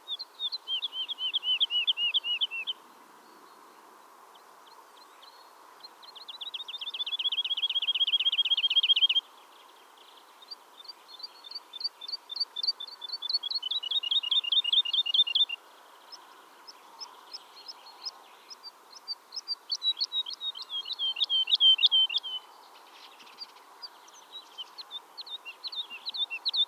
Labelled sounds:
Woodlark (Lullula arborea)
- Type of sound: song